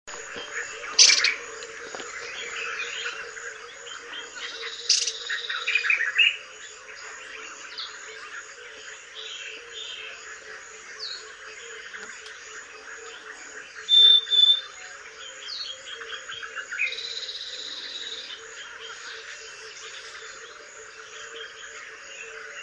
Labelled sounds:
Green Hylia (Hylia prasina)
- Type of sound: call, song
- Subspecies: prasina
- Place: feeder road to Sushen Forest, Ghana
- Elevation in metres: 135
- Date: 2016-01-17 07:09
- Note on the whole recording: Calls and song